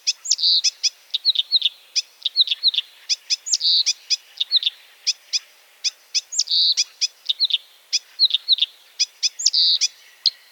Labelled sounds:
Blyth's Reed Warbler (Acrocephalus dumetorum)
- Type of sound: song